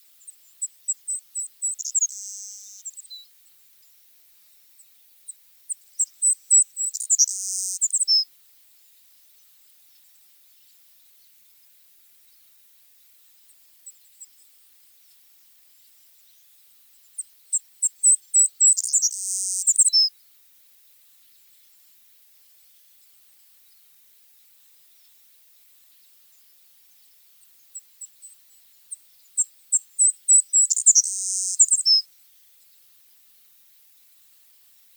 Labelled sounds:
Savannah Sparrow (Passerculus sandwichensis)
- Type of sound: song